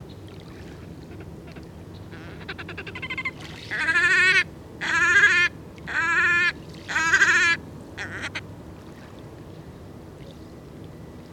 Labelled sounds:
Red-necked Grebe (Podiceps grisegena)
- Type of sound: call
- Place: Okanagan-Similkameen, British Columbia, Canada
- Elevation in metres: 280
- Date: 2000-07-31 07:00
- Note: adult near 2 young